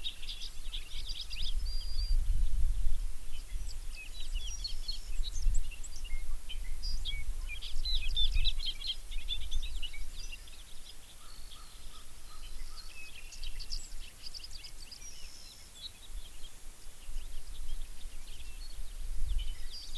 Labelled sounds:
Bobolink (Dolichonyx oryzivorus)
- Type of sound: song